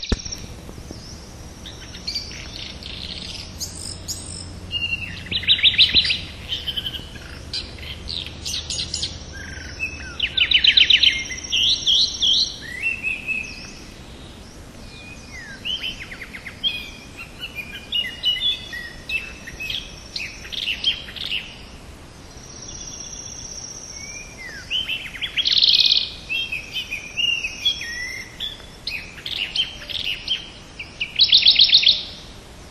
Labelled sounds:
White-throated Rock Thrush (Monticola gularis)
- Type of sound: song
- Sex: male
- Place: Zeysky District, Amur Oblast, Russian Federation
- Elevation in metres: 600
- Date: 2014-06-02 04:30
- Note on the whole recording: The bird stayed in the trees. Disturbing song in response to playback recording